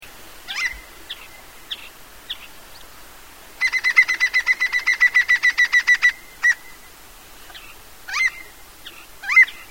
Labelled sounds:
Andean Flicker (Colaptes rupicola)
- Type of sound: call
- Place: Aguirre - Incachaca; first camp (on the pass), Cochabamba, Bolivia
- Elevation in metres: 3850
- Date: 1994-11-22 9:00